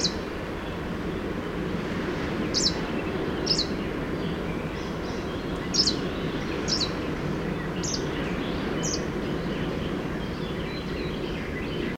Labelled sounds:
Greenish Warbler (Phylloscopus trochiloides)
- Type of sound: call